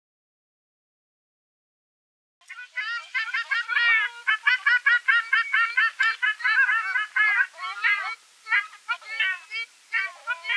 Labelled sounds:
Ruddy Shelduck (Tadorna ferruginea)
- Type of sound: call
- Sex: female, male
- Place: Kiesgrube Thaining (near Vilgertshofen), Landsberg/Lech, Oberbayern, Bayern, Germany
- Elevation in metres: 700
- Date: 2016-05-18 19:32
- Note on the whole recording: 9 Ruddy Shelducks at evening on a gravel pit embankment, while resting there side by side. Suddenly they begin to call all together - it sounds like a very interesting concert with little duets inthere